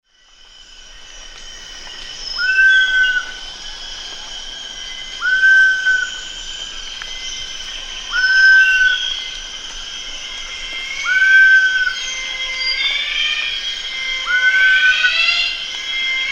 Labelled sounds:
Giant Pitta (Hydrornis caeruleus)
- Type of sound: song
- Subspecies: hosei
- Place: Malaysia Danum Valley, Sabah, Borneo, Malaysia
- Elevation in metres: 240